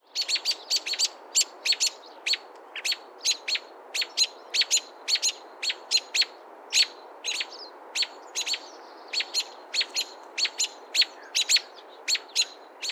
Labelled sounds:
American Robin (Turdus migratorius)
- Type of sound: call, cheep and kuk
- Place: Haskell Peak Road, Tahoe National Forest (near Calpine), Sierra, California, United States
- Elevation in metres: 2100
- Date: 2013-06-14 10:45
- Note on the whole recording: Group of robins flying back and forth tree to tree.-----Unknown high frequency upslurred trill at 1:16.40. -----This recording is replacing one that I accidentally uploaded as silence. oops! (Recorded with Marantz PMD 661, Sennheiser ME62, 24 inch Roché parabola)